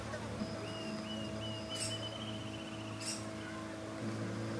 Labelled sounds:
Rufous-tailed Jacamar (Galbula ruficauda)
- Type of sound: song
- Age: adult
- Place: Condomínio Mansões do Araguaia - Nova Crixás, Goiás, Brazil
- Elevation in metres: 240
- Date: 2023-10-13 10:33
- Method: in the hand